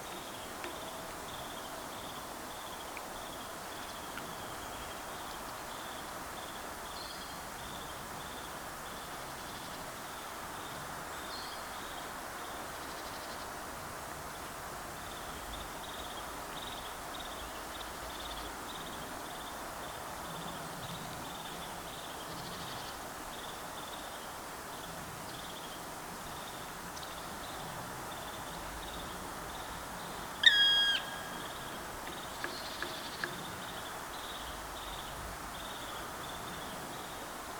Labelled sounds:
Black Woodpecker (Dryocopus martius)